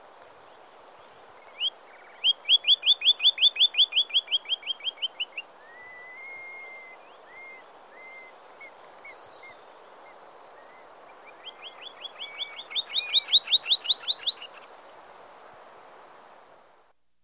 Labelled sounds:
Spotted Sandpiper (Actitis macularius)
- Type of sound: call
- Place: Palmer Lake, Chilcotin, British Columbia, Canada
- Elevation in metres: 1200
- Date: 1985-07-11 13:30